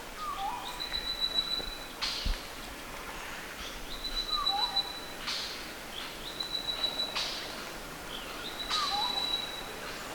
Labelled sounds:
Ituri Batis (Batis ituriensis)
- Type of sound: song
- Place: Budongo forest, Royal Mile, Bujenje (near Masindi), Masindi, Western Region, Uganda
- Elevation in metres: 1100
- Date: 2018-07-25 00:00